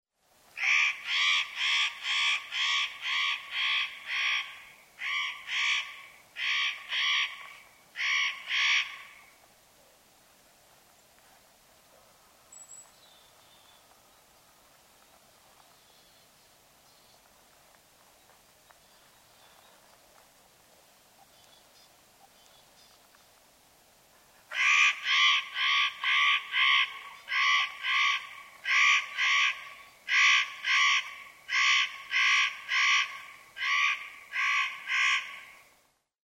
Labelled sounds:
Spotted Nutcracker (Nucifraga caryocatactes)
- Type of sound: call
- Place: Vänge-Östfora, Uppland, Sweden
- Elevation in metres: 50
- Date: 2011-03-02 11:20